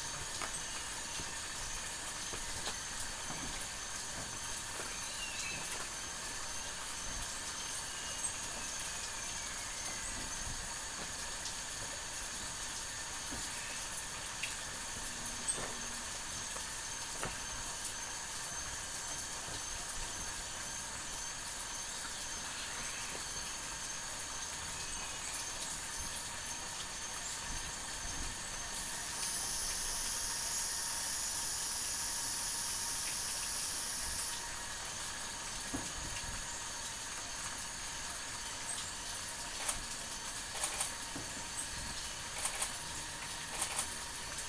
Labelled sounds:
Visayan Rhabdornis (Rhabdornis rabori)
- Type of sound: masl approx call